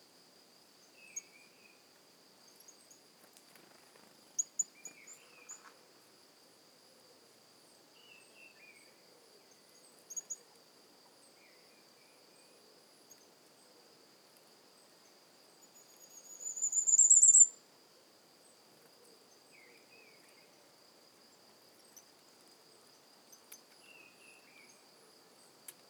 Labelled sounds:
Common Firecrest (Regulus ignicapilla)
- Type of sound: song